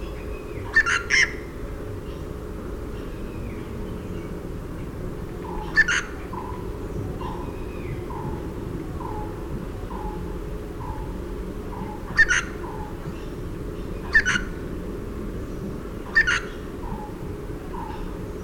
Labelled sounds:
Grey Treepie (Dendrocitta formosae)
- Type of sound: call